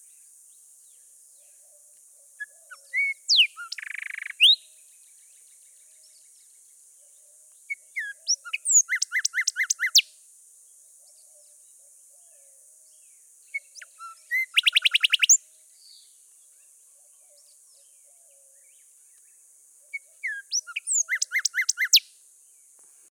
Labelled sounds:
Sinaloa Wren (Thryophilus sinaloa)
- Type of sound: song